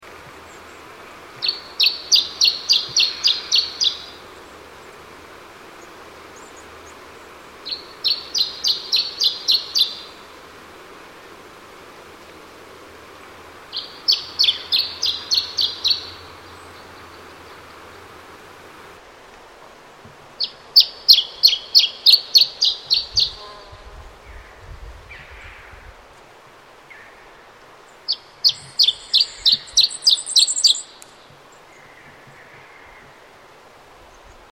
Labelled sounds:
Canary Islands Chiffchaff (Phylloscopus canariensis)
- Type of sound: song
- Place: Isla de la Palma (near El Paso), Santa Cruz de Tenerife, Canarias, Spain
- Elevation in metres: 800
- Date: 1991-05-20 09:00